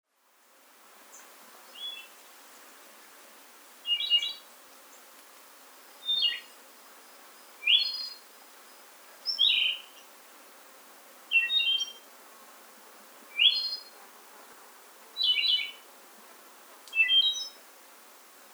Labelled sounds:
Andean Solitaire (Myadestes ralloides)
- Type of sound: song
- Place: RNA Arrierito Antioqueño, Anorí, Antioquia, Colombia
- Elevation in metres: 1800
- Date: 2017-01-23 11:10